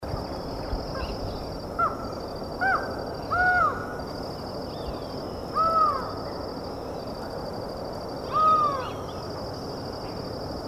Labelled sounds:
Collared Forest Falcon (Micrastur semitorquatus)
- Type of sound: song
- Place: Jardin Botanico Santa Cruz, Bolivia
- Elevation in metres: 400
- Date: 2007-07-01 17:30
- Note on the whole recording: Delayed response to playback from a bird that was not visible as it vocalized, but was seen as it flew over in response to playback, perching briefly 6-7m up in deciduous Chiquitano woodland at dusk. A black-and-white adult